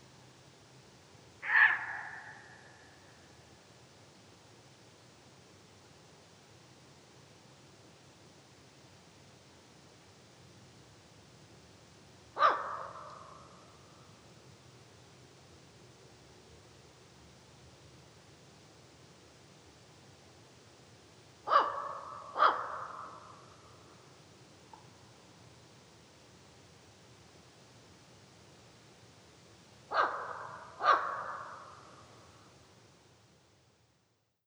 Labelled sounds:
Ural Owl (Strix uralensis)
- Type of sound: call